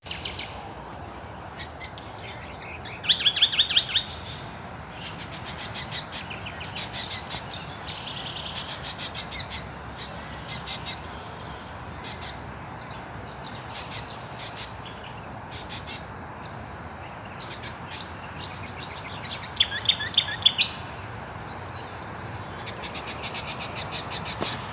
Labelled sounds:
Brown Honeyeater (Lichmera indistincta)
- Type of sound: song
- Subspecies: ocularis
- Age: adult
- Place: Aspley, Brisbane City, Queensland, Australia
- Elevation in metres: 30
- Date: 2020-06-14 11:02